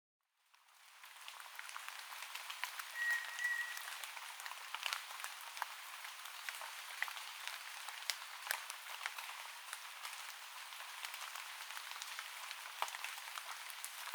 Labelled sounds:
Rufous-breasted Antthrush (Formicarius rufipectus)
- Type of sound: song
- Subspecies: carrikeri
- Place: Mindo (near San Carlos), San Miguel de los Bancos, Pichincha, Ecuador
- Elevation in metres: 1500
- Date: 2021-12-19 08:00
- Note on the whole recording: Singing tirelessly but invisibly next to the steep unmetalled path at about two-thirds of the canopy height. Location: Yellow House trails of Hacienda San Vincente, towards the end of the wide main trail. Editing: 0-1000 Hz was deamplified using a FFT filter and the recording was normalised to 100%. In addition, a 2.5 second fade in/out was added